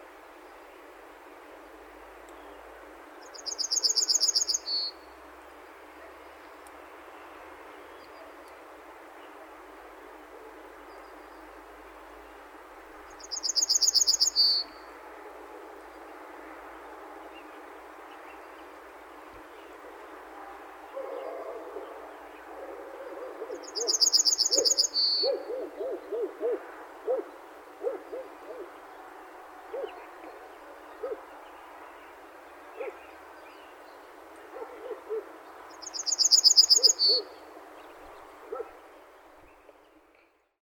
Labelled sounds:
Yellowhammer (Emberiza citrinella)
- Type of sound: song